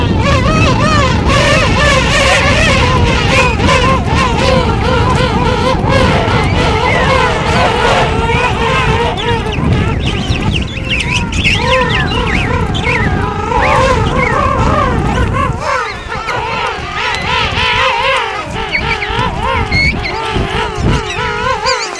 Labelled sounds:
King Penguin (Aptenodytes patagonicus)
- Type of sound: call
- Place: Salisbury Plain, South Georgia, Antarctica
- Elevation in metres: 0
- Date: 2013-11-11 11:30
- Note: Massive colony in Salisbury Plain, South Georgia. Contrasting sweeter calls in background are Southern Giant-Petrels in flight (prominent in secs 10-13)